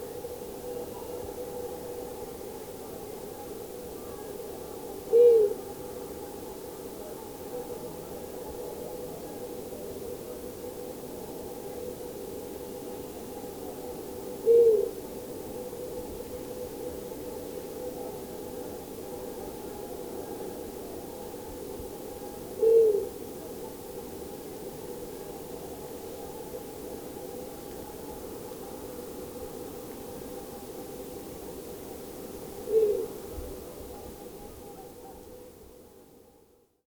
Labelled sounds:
Long-eared Owl (Asio otus)
- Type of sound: call